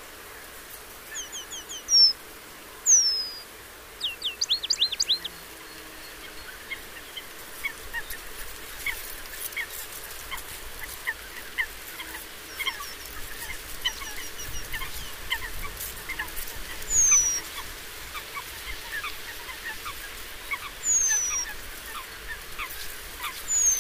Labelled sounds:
Eurasian Penduline Tit (Remiz pendulinus)
- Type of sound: song